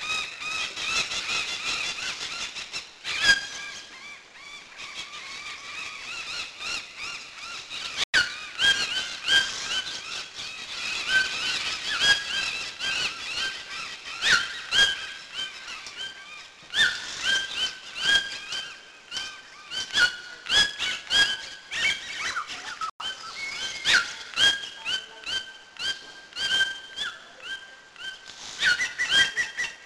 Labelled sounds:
White-throated Toucan (Ramphastos tucanus)